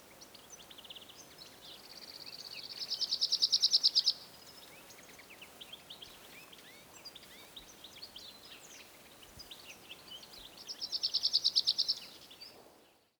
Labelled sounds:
Cirl Bunting (Emberiza cirlus)
- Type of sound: song